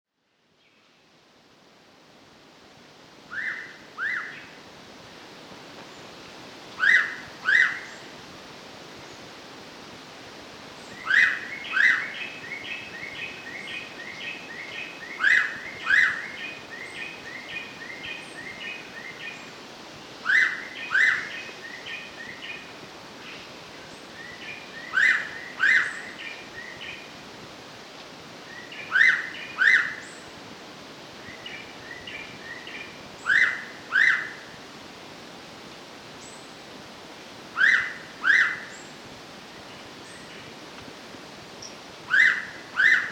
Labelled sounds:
Hooded Pitta (Pitta sordida)
- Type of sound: song
- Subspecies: palawanensis
- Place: Palawan, Philippines